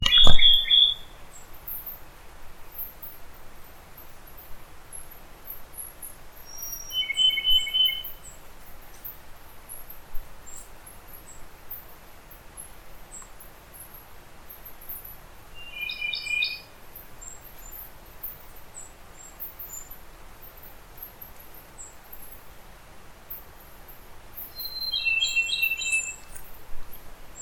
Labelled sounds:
Ryukyu Robin (Larvivora komadori)
- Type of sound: song
- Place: Amami national forest Amami Island, Japan
- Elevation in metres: 250
- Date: 2014-05-29 17:00